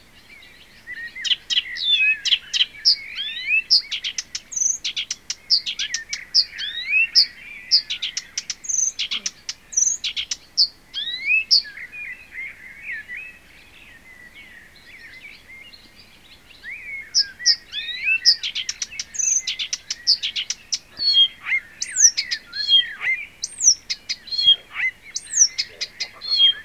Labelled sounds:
Blyth's Reed Warbler (Acrocephalus dumetorum)
- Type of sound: song